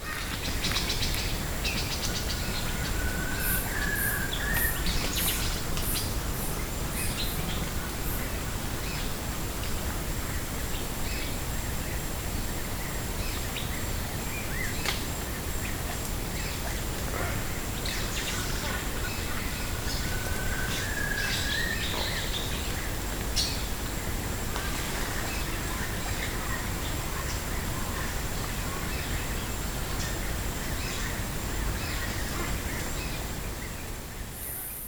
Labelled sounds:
Black-necked Weaver (Ploceus nigricollis)
- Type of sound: call
- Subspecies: nigricollis
- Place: Mabira Forest Reserve (The Rain Forest Lodge), Buikwe district, Uganda
- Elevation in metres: 1300
- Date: 2013-06-15 16:45
- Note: Contact calls by small flock feeding in tangles